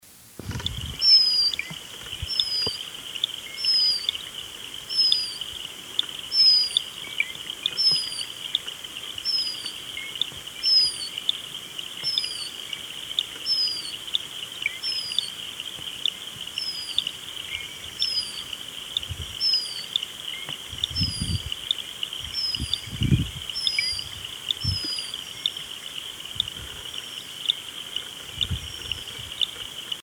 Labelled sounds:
Band-winged Nightjar (Systellura longirostris)
- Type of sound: song
- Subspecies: ruficervix
- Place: Morona-Santiago: Páramo de Matanga, Ecuador
- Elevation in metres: 3100
- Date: 1992-11-14 18:52